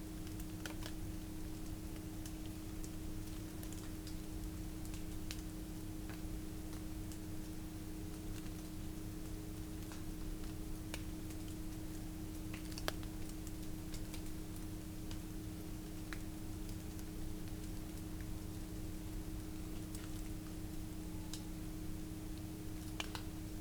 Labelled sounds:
Tawny Owl (Strix aluco)
- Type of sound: call